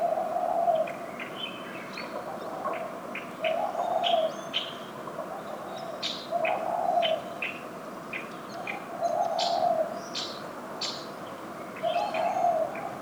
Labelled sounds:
Pale Thrush (Turdus pallidus)